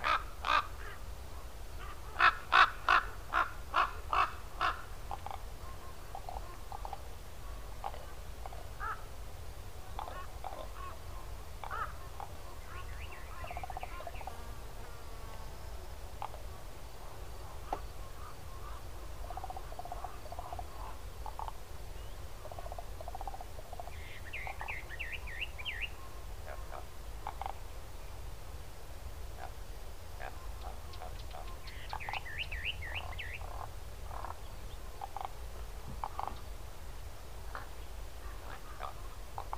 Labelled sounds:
Northern Raven (Corvus corax)
- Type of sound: song